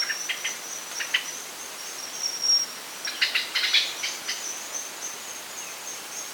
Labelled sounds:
Island Thrush (Turdus poliocephalus)
- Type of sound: call
- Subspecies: seebohmi
- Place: Kinabalu Summit Trail 2450m, Malaysia
- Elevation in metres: 2400
- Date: 1982-11-18 11:20
- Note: One perched in tree in tall moss forest at 2400m